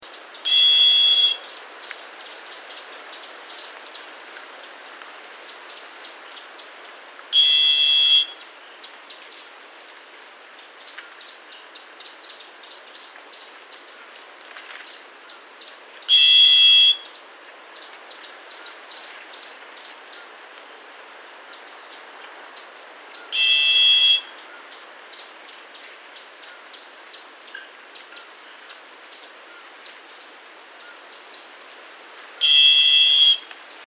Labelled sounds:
White-eared Solitaire (Entomodestes leucotis)
- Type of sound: song
- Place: Abra Maruncunca, Puno, Peru
- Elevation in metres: 2050
- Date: 2009-11-08 09:10